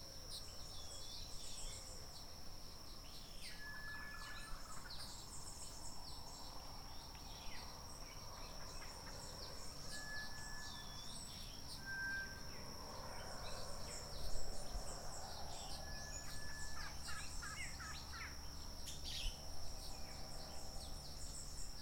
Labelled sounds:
Cinereous Tinamou (Crypturellus cinereus)
- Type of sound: song